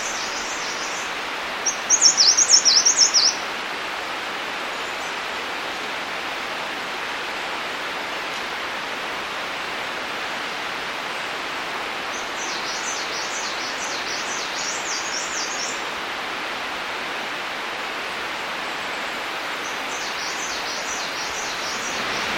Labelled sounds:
Blyth's Leaf Warbler (Phylloscopus reguloides)
- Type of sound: song